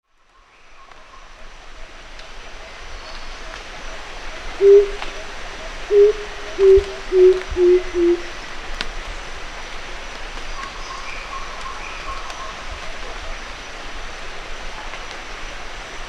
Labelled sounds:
Short-toed Coucal (Centropus rectunguis)
- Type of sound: song
- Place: Danum Valley, Sabah, Borneo, Malaysia
- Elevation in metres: 300